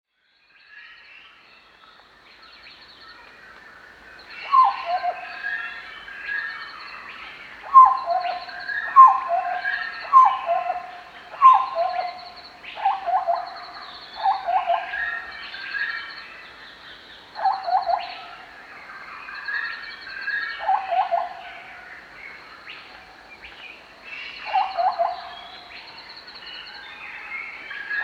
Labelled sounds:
Large Scimitar Babbler (Erythrogenys hypoleucos)
- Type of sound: song
- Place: Khao Yai National Park, Nakhon Ratchasima, Thailand
- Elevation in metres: 500